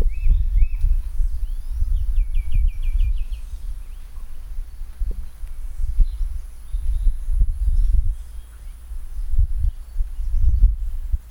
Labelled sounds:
Ornate Hawk-Eagle (Spizaetus ornatus)
- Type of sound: song